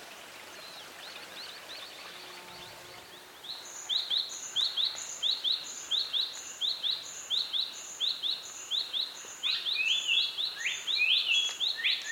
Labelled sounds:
Japanese Paradise Flycatcher (Terpsiphone atrocaudata)
- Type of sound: song